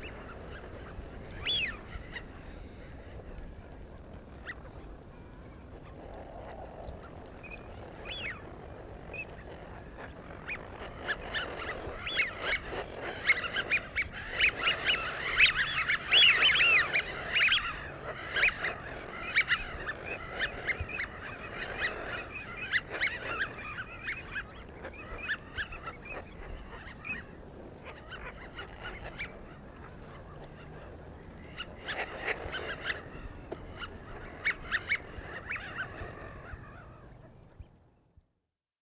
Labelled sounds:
Eurasian Wigeon (Mareca penelope)